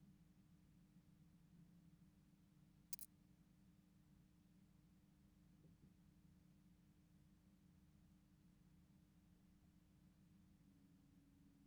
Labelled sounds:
Poecilimon superbus
- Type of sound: calling song
- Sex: male
- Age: adult
- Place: (Basilicata) Pietragalla – Altamura; just east of Pietragalla, 11VI2010 loc 3, Italy
- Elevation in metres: 567
- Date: 2010-06-13 01:17
- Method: studio recording
- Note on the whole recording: specimen AO